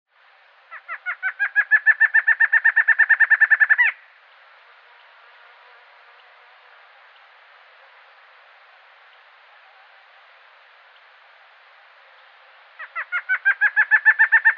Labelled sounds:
Barred Antshrike (Thamnophilus doliatus)
- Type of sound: song
- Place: Cantagallo, Bolivar, Colombia
- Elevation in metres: 200
- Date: 2019-06-11 10:00